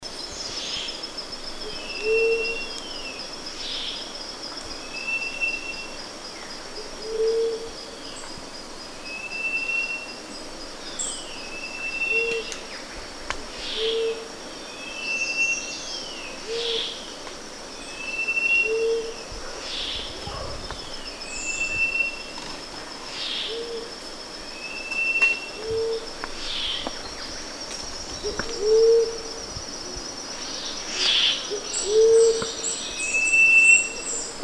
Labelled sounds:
Chestnut-bellied Monarch (Monarcha castaneiventris)
- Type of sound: call
- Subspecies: castaneiventris
- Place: Chupukama Ridge Guadalcanal 1320m, Solomon Islands
- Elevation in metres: 1320
- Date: 2015-09-15 08:26